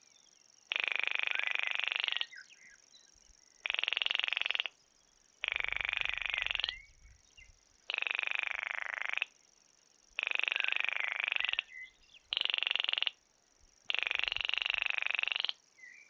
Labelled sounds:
Baillon's Crake (Zapornia pusilla)
- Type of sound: song
- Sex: male
- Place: Przemków, polkowicki, Dolnośląskie, Poland
- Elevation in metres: 150
- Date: 2021-05-29 04:00